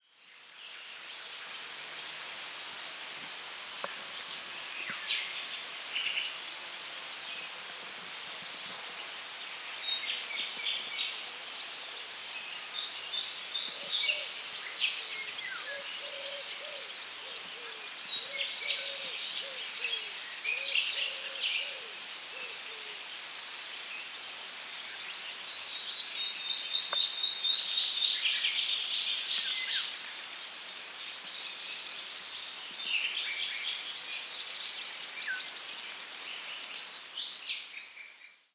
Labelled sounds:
Short-toed Treecreeper (Certhia brachydactyla)
- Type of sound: song
- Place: Manduel, Gard, Occitanie [Localisation communale], France
- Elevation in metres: 50
- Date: 2020-05-27 11:30
- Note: MixPre 3 II / SennheiserME66-K6 ; High Pass Filter 5000Hz 6db